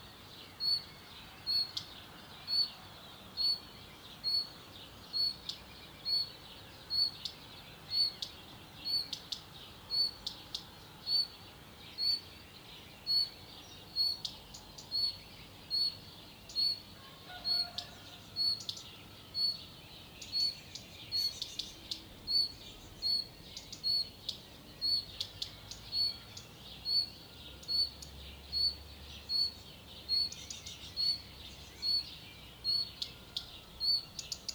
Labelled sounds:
Common Redstart (Phoenicurus phoenicurus)